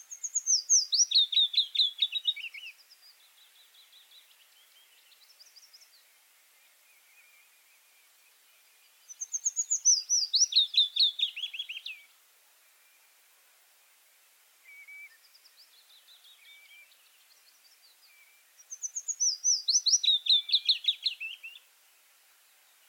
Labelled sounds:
Willow Warbler (Phylloscopus trochilus)
- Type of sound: song